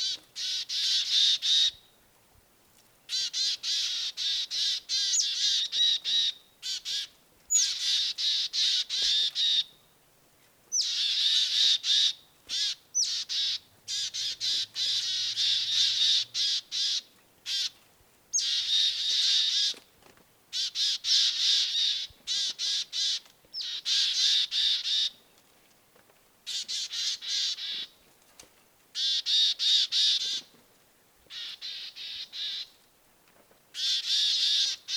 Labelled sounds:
Mountain Chickadee (Poecile gambeli)
- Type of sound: call